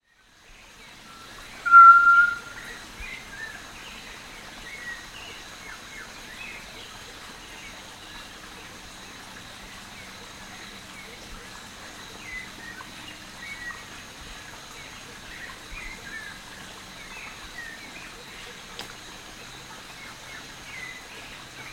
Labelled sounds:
Thicket Tinamou (Crypturellus cinnamomeus)
- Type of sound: song
- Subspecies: cinnamomeus
- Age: adult
- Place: Los Tarrales, Suchitepéquez, Guatemala
- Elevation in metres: 750
- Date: 2023-03-29 17:15
- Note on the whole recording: Playback was used 20-30 minutes before this recording; no change in vocalization was detected. Long intervals of 30+ seconds are left in